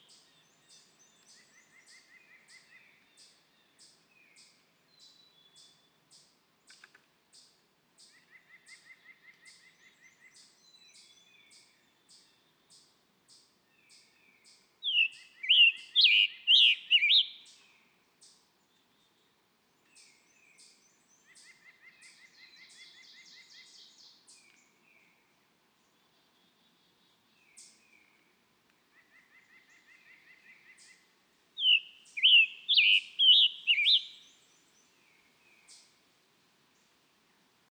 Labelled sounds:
Scarlet Tanager (Piranga olivacea)
- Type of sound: song